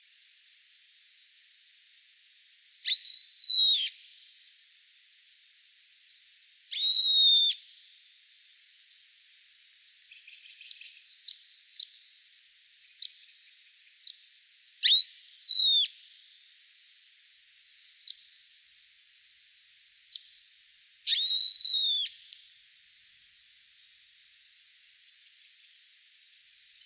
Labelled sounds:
Striated Earthcreeper (Geocerthia serrana)
- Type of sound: call
- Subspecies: serrana
- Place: Llanganuco lake area, Ancash, Peru
- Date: 2008-07-24 14:00
- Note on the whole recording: ID certainty 90%. (Archiv. tape 531 side A track 141 seq. A)